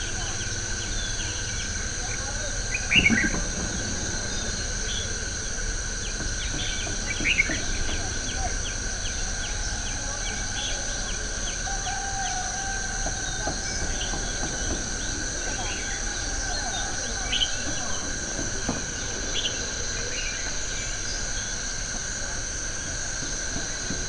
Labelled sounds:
Red-whiskered Bulbul (Pycnonotus jocosus)
- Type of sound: call